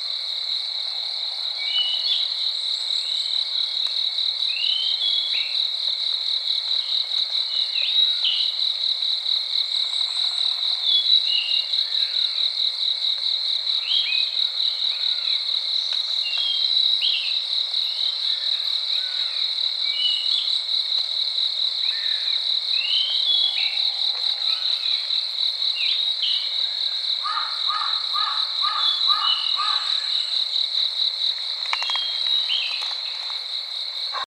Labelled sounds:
Ryukyu Flycatcher (Ficedula owstoni)
- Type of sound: song